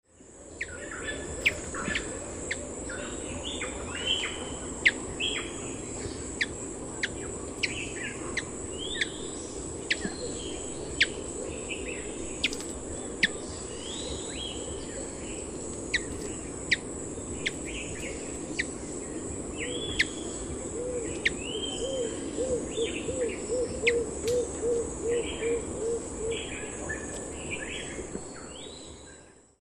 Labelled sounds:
Samoan Whistler (Pachycephala flavifrons)
- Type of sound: begging call
- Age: juvenile
- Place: Upolu, Vailima, Villa Vailima, Western Samoa
- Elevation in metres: 190
- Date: 2012-07-13 14:00
- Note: Same individual as XC 110485. Juvenile Samoan Whistler uttering constant contact/begging call. No change in intensity or sound was noted when the bird was fed by parent in between, on those occasions the only change was that the bird fluttered with its wings